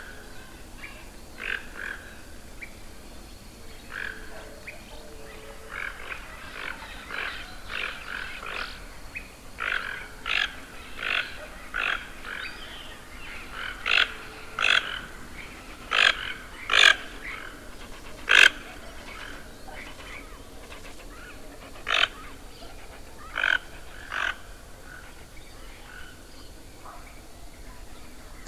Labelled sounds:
Toco Toucan (Ramphastos toco)
- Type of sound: song